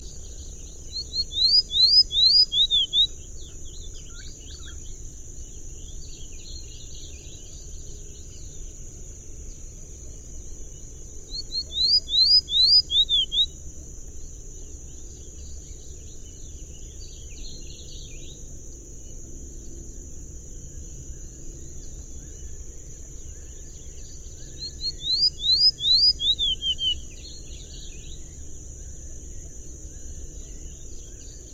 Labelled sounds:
Morelet's Seedeater (Sporophila morelleti)
- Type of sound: song
- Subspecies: morelleti
- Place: Minatitlán, Minatitlán, Veracruz, Mexico
- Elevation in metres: 10
- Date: 2015-07-02 08:30
- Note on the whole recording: wildtronics. A male